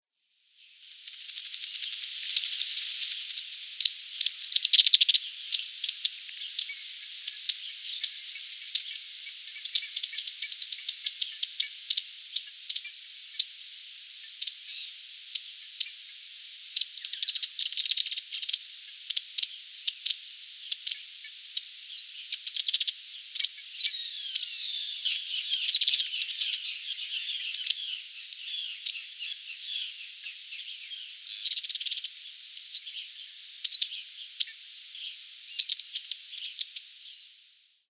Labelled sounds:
Dark-bellied Cinclodes (Cinclodes patagonicus)
- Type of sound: song
- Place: PN Lanin, Lago Quillen, Neuquen, Argentina
- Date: 2004-03-02